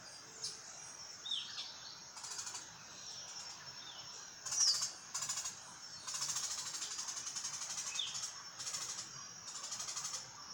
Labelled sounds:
Rufous-and-white Wren (Thryophilus rufalbus)
- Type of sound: call
- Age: adult
- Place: El Valle de Antón, Coclé Province, Panama
- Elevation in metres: 600
- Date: 2021-08-12 06:53
- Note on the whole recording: Wren moved closer to me starting at 1:50. Creek in background. Unedited recording